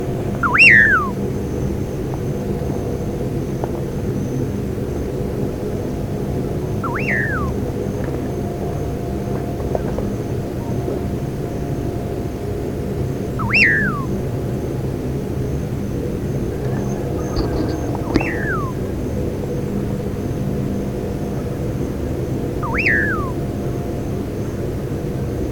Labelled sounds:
Pauraque (Nyctidromus albicollis)
- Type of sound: song
- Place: Quintana Roo, Coba Ruins, Mexico
- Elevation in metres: 20
- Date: 1990-10-17
- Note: Static introduced during the dubbing or file conversion process